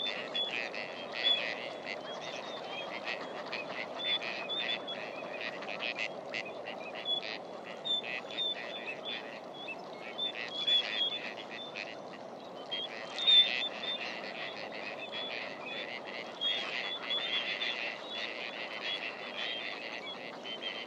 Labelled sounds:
Gadwall (Mareca strepera)
- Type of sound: Courtship: female quacks and male high pitched whistles